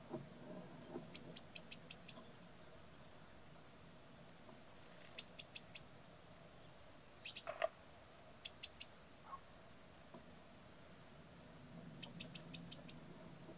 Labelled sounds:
Eurasian Blue Tit (Cyanistes caeruleus)
- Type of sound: call
- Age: adult
- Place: Tacumshin Lake (East End), County Wexford, Ireland
- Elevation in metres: 0
- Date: 2021-12-29 09:00
- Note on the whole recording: Caught on Long term recording device